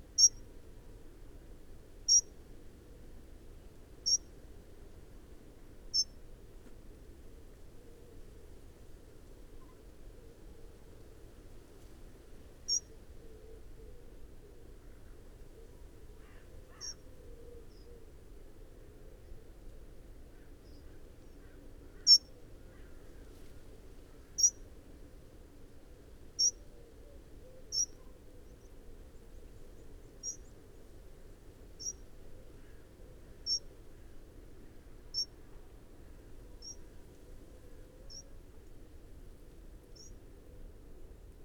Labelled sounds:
Dunnock (Prunella modularis)
- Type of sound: call